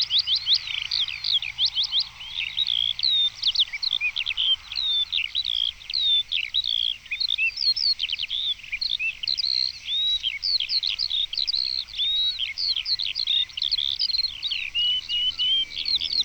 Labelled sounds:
Eurasian Skylark (Alauda arvensis)
- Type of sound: song